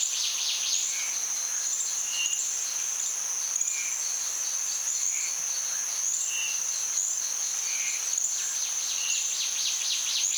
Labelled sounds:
Dark Batis (Batis crypta)
- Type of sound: song